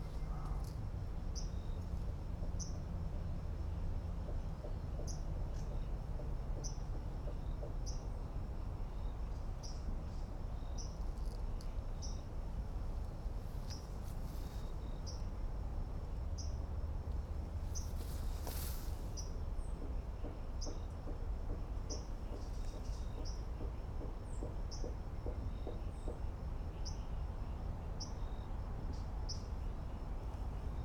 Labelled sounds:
Arctic Warbler (Phylloscopus borealis)
- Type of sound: call